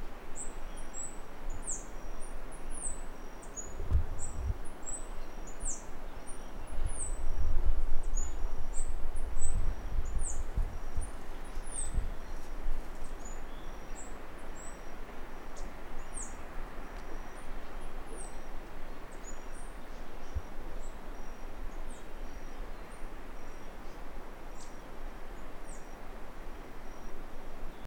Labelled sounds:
Sierra Nevada Brushfinch (Arremon basilicus)